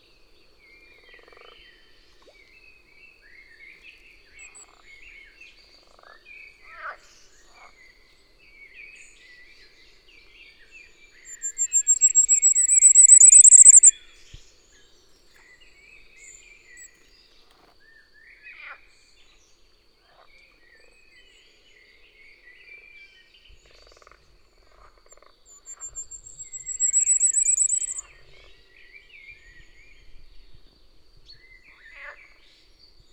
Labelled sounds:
Common Firecrest (Regulus ignicapilla)